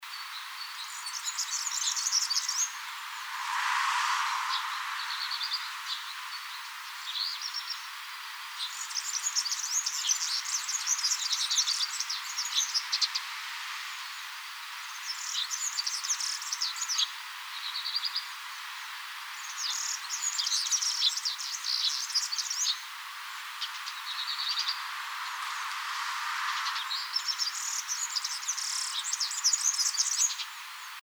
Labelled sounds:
European Serin (Serinus serinus)
- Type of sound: song
- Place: Mammendorf, Oberbayern, Bayern, Germany
- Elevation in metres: 550
- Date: 2018-04-11 09:30